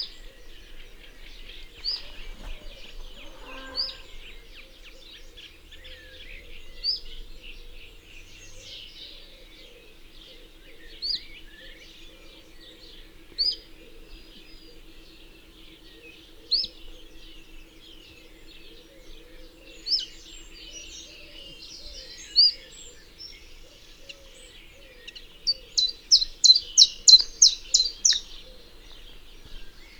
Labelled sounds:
Common Chiffchaff (Phylloscopus collybita)